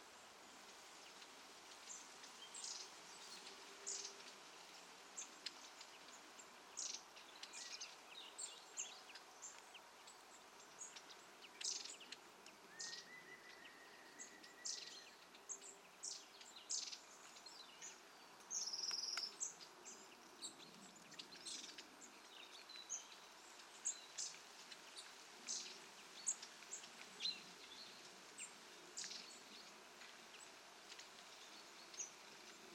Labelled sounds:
Long-tailed Tit (Aegithalos caudatus)
- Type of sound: call